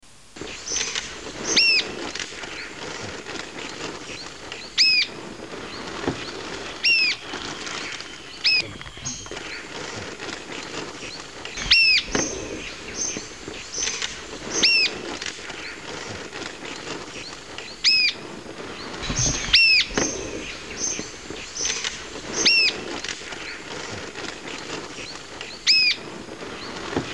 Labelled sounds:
Green-tailed Jacamar (Galbula galbula)
- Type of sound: song
- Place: Anavilhanas Archipelago, Amazonas, Brazil
- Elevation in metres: 10
- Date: 1996-11-18 08:30